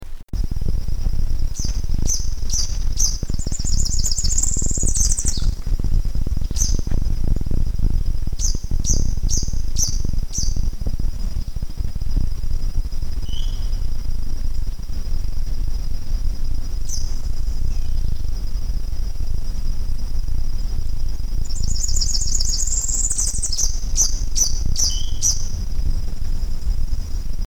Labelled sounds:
Brown Violetear (Colibri delphinae)
- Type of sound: call, song
- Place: Mindo, Pichincha, Ecuador
- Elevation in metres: 1400
- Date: 2005-05-30 9:20